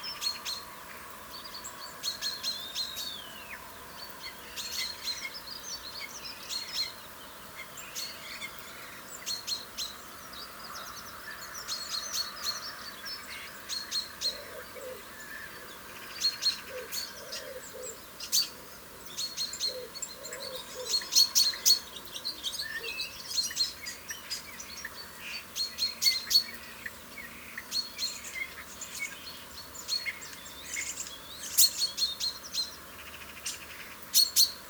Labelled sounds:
Common Chaffinch (Fringilla coelebs)